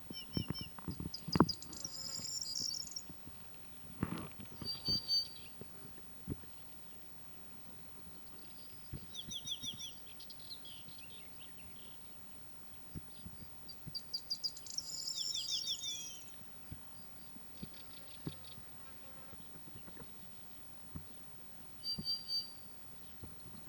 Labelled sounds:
Cretzschmar's Bunting (Emberiza caesia)
- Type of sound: call
- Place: Agios Nikolaos, Paphos, Cyprus
- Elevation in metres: 950
- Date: 2022-05-26 18:00